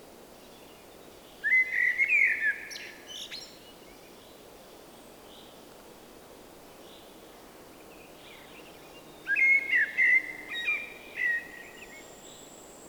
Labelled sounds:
Common Blackbird (Turdus merula)
- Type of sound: song